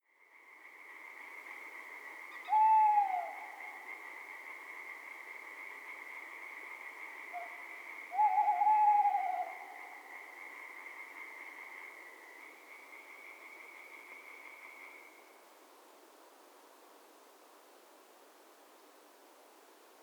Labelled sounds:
Tawny Owl (Strix aluco)
- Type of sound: song
- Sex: male
- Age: adult
- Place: Tychy (near Kobiór), pszczyński, śląskie, Poland
- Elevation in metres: 240
- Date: 2020-05-17 22:05
- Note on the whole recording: The same bird as XC559336. Mixed forest near the artificial water reservoir, high pass filter 300 Hz 48 dB, ZOOM H1n